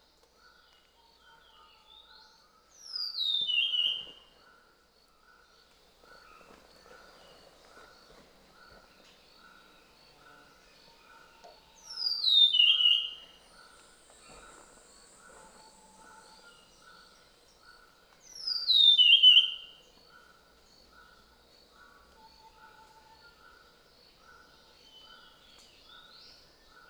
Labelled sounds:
White-breasted Wood Wren (Henicorhina leucosticta)
- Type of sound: song
- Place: Puntarenas, Costa Rica
- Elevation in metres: 1400
- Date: 2013-05-30 06:00